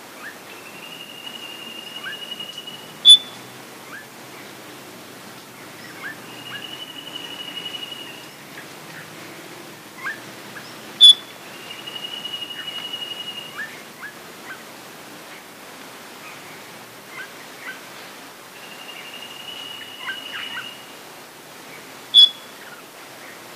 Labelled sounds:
Fiery-capped Manakin (Machaeropterus pyrocephalus)
- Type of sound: song